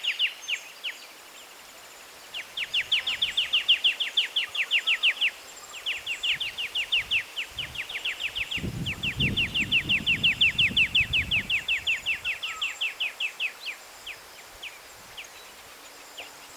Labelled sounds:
White-shouldered Triller (Lalage sueurii)